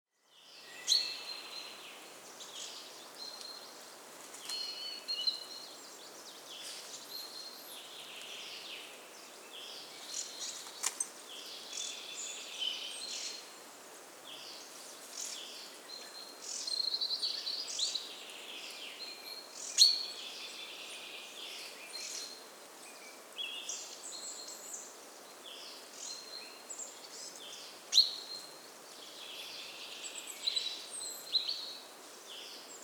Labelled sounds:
Common Chaffinch (Fringilla coelebs)
- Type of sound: call
- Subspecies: transcaspia
- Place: Makarud, Mazandaran Province, Iran
- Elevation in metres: 1400
- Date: 2022-04-19 15:25